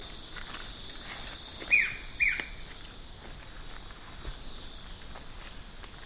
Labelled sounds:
Brownish Twistwing (Cnipodectes subbrunneus)
- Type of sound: call, song
- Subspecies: subbrunneus
- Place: Reserva Buenaventura (western access track), Piñas, El Oro, Ecuador
- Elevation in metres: 420
- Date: 2020-02-10 17:34